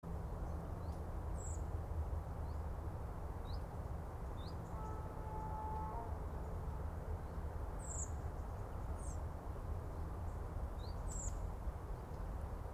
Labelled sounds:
Common Blackbird (Turdus merula)
- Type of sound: call
- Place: Cheboksary, gorod Cheboksary, Республика Чувашская - Чувашия, Russian Federation
- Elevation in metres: 190
- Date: 2013-09-23 14:30